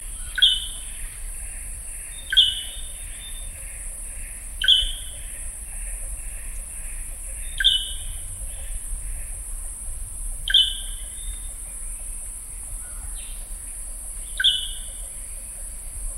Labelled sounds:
Greater Racket-tailed Drongo (Dicrurus paradiseus)
- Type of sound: call
- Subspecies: formosus
- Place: Rawa Danau, Padarincang, Serang, Banten, Indonesia
- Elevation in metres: 90
- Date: 1988-09-23 07:00